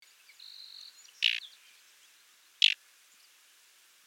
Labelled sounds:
Sedge Wren (Cistothorus stellaris)
- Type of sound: call
- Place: Murphy-Hanrehan Park Reserve, Dakota, Minnesota, United States
- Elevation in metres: 300
- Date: 2013-07-27 06:53
- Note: Agitated calls from a bird 5m off the trail in tallgrass prairie. Apparently upset at my presence. Overcast, relatively windy, and unseasonably cool. Some light drizzle early in the morning. Recorded with homemade parabolic reflector and Olympus LS-10S